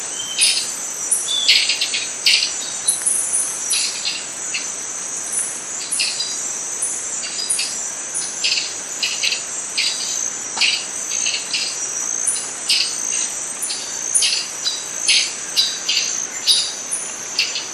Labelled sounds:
Fulvous-crested Tanager (Tachyphonus surinamus)
- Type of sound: song
- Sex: male
- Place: Presidente Figueiredo, Amazonas, Brazil
- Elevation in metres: 70
- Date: 2019-08-01 10:32